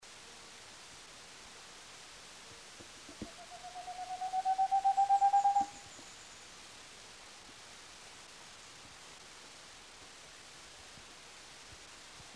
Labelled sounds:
Moustached Antpitta (Grallaria alleni)
- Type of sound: song
- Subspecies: andaquiensis
- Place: Cotopaxi (Caripero Project area), Ecuador
- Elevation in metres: 1900
- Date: 1998-03-29
- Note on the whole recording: Response to playback. Ten meters from the mic. Fantastics moments with the friend Niels!